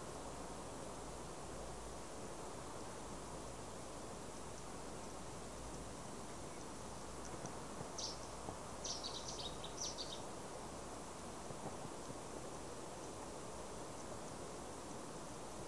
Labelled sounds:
Cetti's Warbler (Cettia cetti)
- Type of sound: song